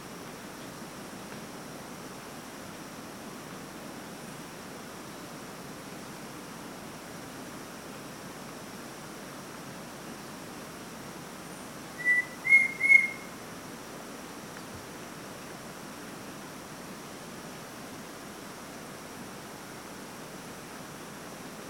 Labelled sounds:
White-bellied Antpitta (Grallaria hypoleuca)
- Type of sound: song